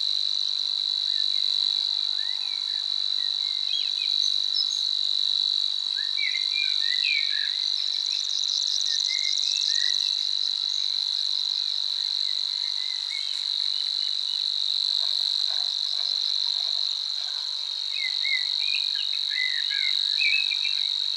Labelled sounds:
Savi's Warbler (Locustella luscinioides)
- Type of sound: song